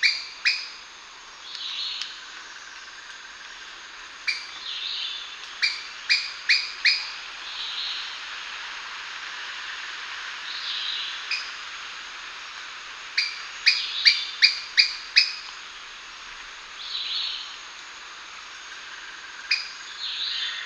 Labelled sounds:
Helmeted Pygmy Tyrant (Lophotriccus galeatus)
- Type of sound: call